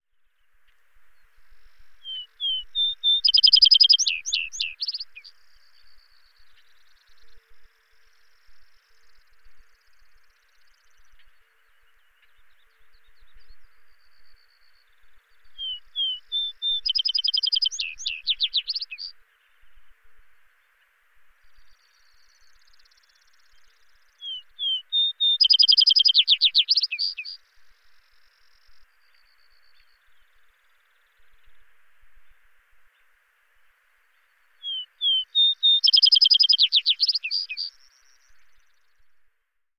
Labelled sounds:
Vesper Sparrow (Pooecetes gramineus)
- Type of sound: song
- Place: Tower Falls, Yellowstone NP, Wyoming, United States
- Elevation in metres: 1946
- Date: 2008-06-25 07:32
- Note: River noise filtered out